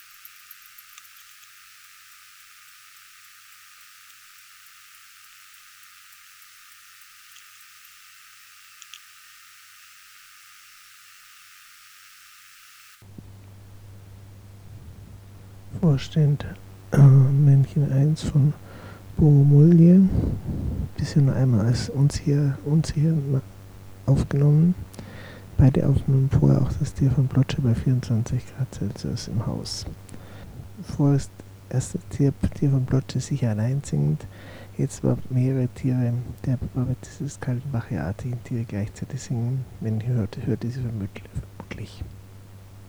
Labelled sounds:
Hvar Saw Bush-cricket (Barbitistes kaltenbachi)
- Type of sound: calling song